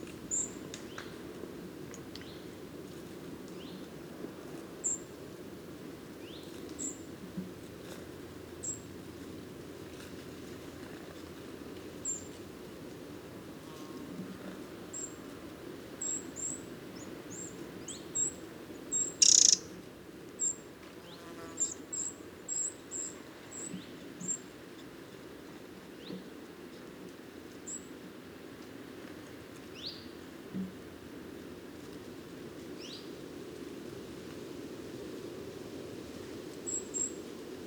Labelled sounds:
Eurasian Wren (Troglodytes troglodytes)
- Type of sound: begging call, call
- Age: juvenile
- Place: Vouillé, Vienne, Nouvelle-Aquitaine, France
- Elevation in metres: 150
- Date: 2014-08-24 11:00
- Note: 1 juvenile, 1 adult